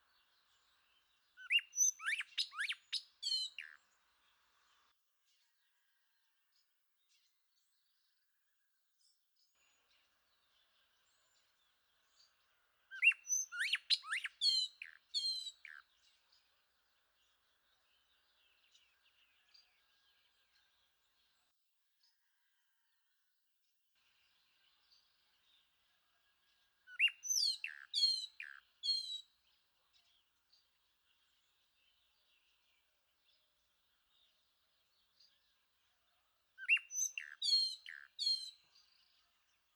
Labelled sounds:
Blue Mockingbird (Melanotis caerulescens)
- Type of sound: song